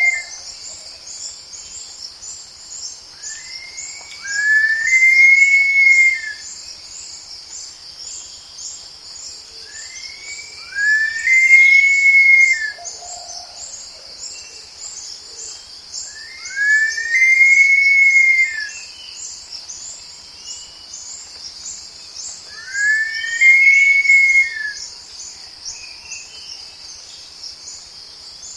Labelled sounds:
Green-backed Kingfisher (Actenoides monachus)
- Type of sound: song